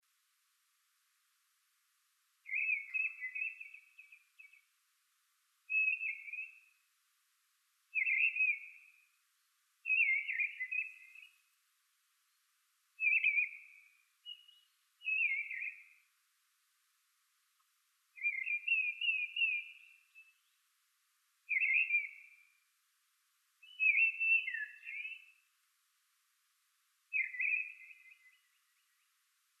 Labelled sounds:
Mistle Thrush (Turdus viscivorus)
- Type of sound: song
- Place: Harthope Valley, Northumberland, United Kingdom
- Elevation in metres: 192
- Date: 2012-04-18 10:00